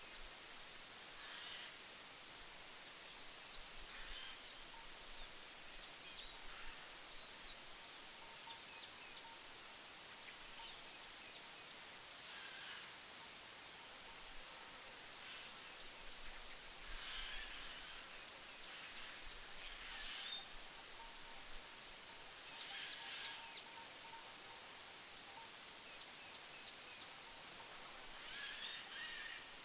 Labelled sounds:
Eurasian Siskin (Spinus spinus)